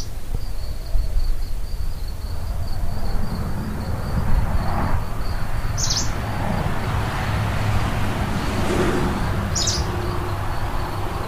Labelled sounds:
Green Warbler (Phylloscopus nitidus)
- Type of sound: call